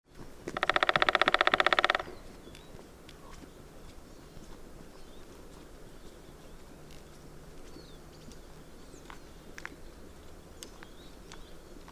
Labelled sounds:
Eurasian Three-toed Woodpecker (Picoides tridactylus)
- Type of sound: call, drumming
- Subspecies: alpinus
- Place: Gmina Kościelisko (near Zakopane), tatrzański, małopolskie, Poland
- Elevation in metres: 1200
- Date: 2015-11-13 14:00